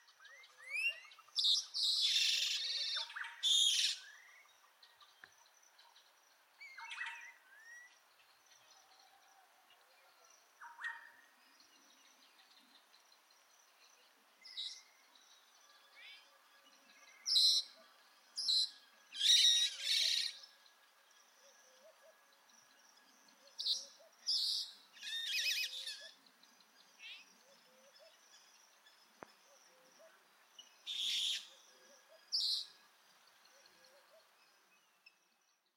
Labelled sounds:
Senegal Parrot (Poicephalus senegalus)
- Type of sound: call
- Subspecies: senegalus
- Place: Technopôle, Dakar, Senegal
- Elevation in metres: 0
- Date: 2016-06-11 08:00
- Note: Two birds calling while perched